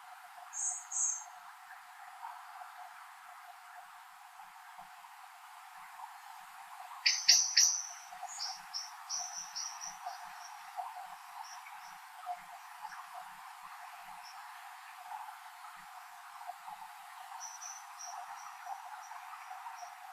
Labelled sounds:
Common Blackbird (Turdus merula)
- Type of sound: call